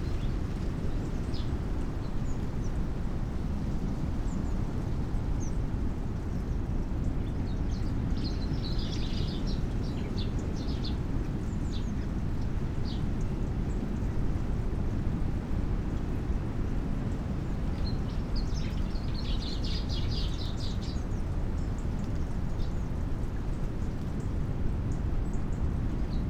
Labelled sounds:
Eurasian Tree Sparrow (Passer montanus)